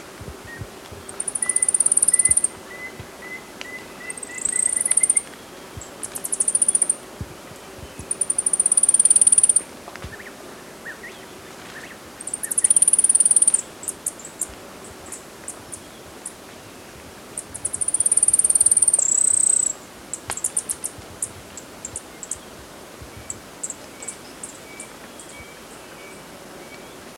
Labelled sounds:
Pearled Treerunner (Margarornis squamiger)
- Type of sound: call